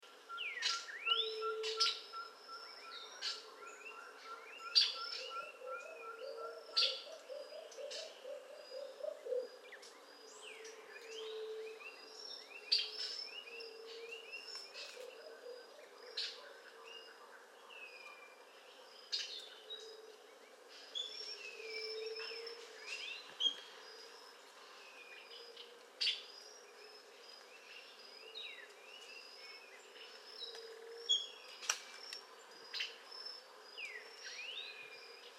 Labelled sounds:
Summer Tanager (Piranga rubra)
- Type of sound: call
- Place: Panuco Road, Sinaloa, Mexico
- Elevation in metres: 600
- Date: 2019-04-23 06:38